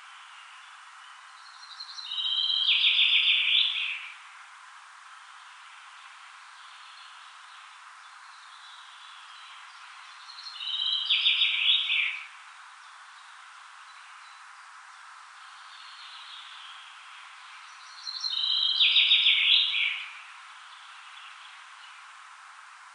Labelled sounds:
Common Chaffinch (Fringilla coelebs)
- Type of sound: song